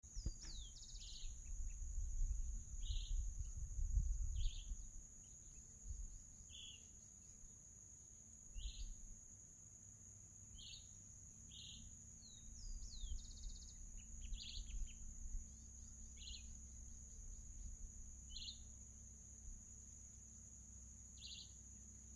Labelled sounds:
Chivi Vireo (Vireo chivi)
- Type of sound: song
- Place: Victoria, Entre Ríos, Argentina
- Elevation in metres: 10
- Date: 2017-01-29 17:13
- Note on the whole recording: Turn up the volume, thanks